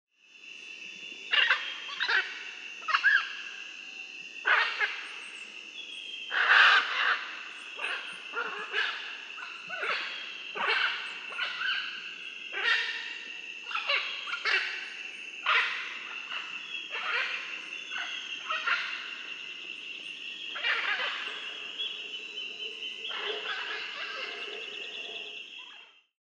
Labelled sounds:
Blue-and-yellow Macaw (Ara ararauna)
- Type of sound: call
- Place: Mozeskreek area, W Suriname, Suriname
- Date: 2014-03-11 07:00